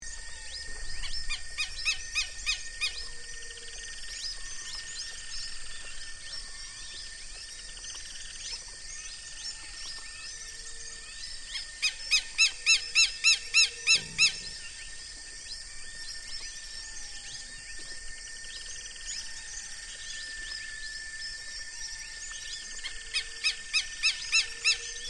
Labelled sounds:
Southern Lapwing (Vanellus chilensis)
- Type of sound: call
- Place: Reserva Ecológica de Guapi Açu (REGUA), RJ, Brazil
- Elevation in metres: 30
- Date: 2011-11-12 05:40
- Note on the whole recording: At the wetland pond near the volunteer dorms and lodge. I think you can also hear my stomach growling